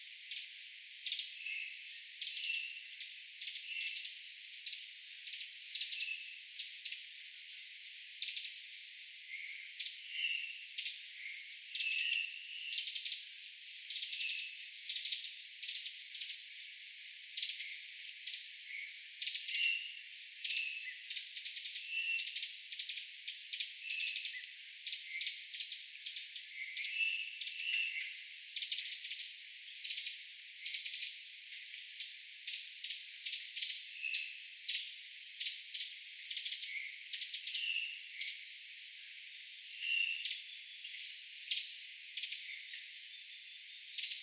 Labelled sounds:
Evergreen Forest Warbler (Bradypterus lopezi)
- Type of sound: call
- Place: Dibililo camp, daily trips from camp, Mafwemiro forest, Mpwapwa, Dodoma Region, Tanzania
- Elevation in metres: 1900
- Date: 2019-06-03 11:50